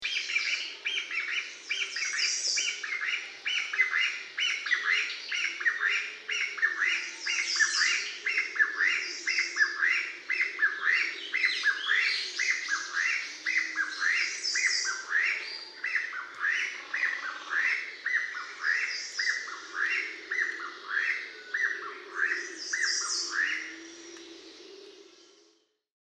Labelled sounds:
Chinese Bamboo Partridge (Bambusicola thoracicus)
- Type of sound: call
- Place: Tairo-Ike, Miyakejima, Japan
- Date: 2015-05-22 6:00